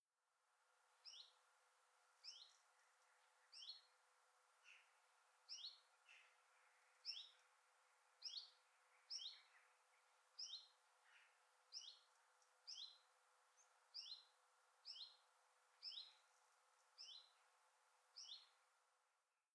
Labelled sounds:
Common Chiffchaff (Phylloscopus collybita)
- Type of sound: call
- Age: adult
- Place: Arnhem, Arnhem, Gelderland, Netherlands
- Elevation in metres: 40
- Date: 2016-09-26 07:34